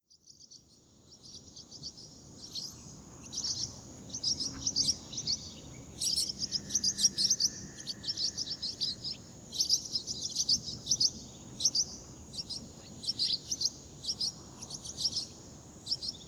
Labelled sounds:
Barn Swallow (Hirundo rustica)
- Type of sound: call
- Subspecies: erythrogaster
- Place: Bloomingdale, Chatham County, Georgia, United States
- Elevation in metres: 20
- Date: 2016-06-29 09:30